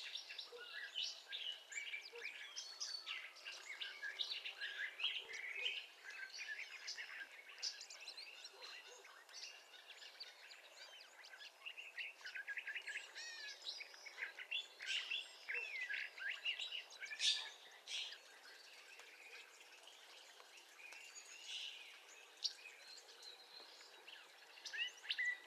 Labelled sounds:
Curve-billed Thrasher (Toxostoma curvirostre)
- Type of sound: song